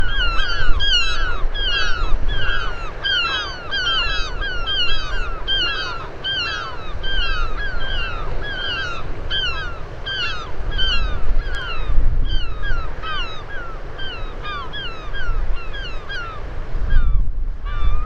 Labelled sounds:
European Herring Gull (Larus argentatus)
- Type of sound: call
- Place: Toe Head, County Cork, Ireland
- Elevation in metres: 30
- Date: 2021-10-16 08:00